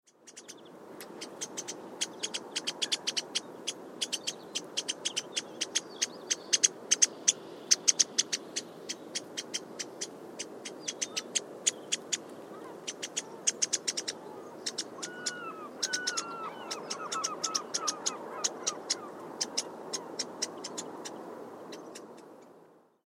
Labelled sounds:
Cetti's Warbler (Cettia cetti)
- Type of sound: call
- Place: As Pozas, O Freixo, Sanxenxo, Galicia, Spain
- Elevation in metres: 0
- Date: 2023-03-04 11:00